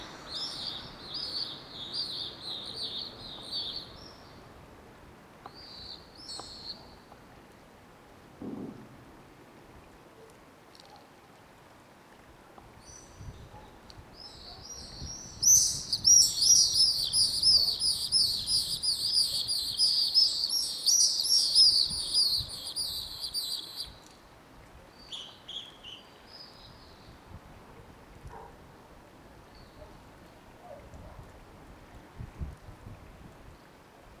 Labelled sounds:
Pallid Swift (Apus pallidus)
- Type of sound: begging call, flight call
- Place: Tavira (Porto de Pesca), Tavira, Faro, Portugal
- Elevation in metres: 0
- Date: 2020-05-10 21:09